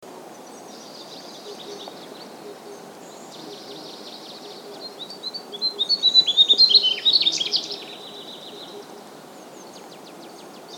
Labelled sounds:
Oriental Cuckoo (Cuculus optatus)
- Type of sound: song
- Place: Vaninskiy rayon, Khabarovsk Krai, Russian Federation
- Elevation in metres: 50
- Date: 2013-06-15 11:30